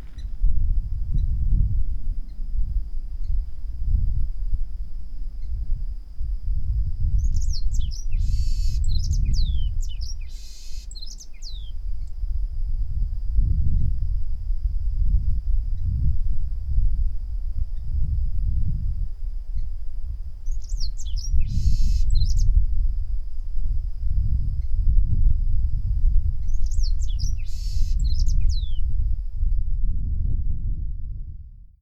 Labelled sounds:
Hellmayr's Pipit (Anthus hellmayri)
- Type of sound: song